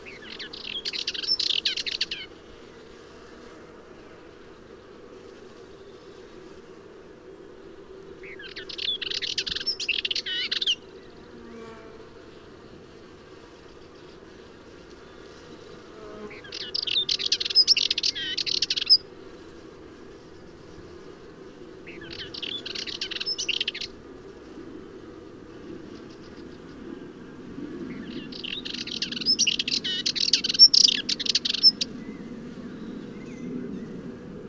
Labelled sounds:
Sardinian Warbler (Curruca melanocephala)